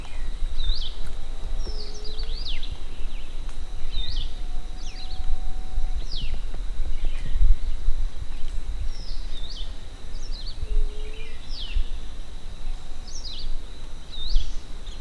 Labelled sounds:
Plumbeous Vireo (Vireo plumbeus)
- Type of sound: song
- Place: San Antonio, Cayo District, Belize
- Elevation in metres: 400
- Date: 2023-04-25 06:58